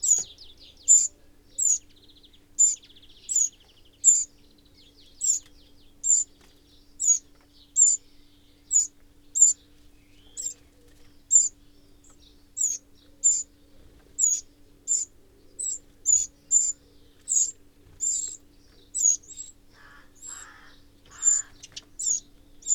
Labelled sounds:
Eurasian Wren (Troglodytes troglodytes)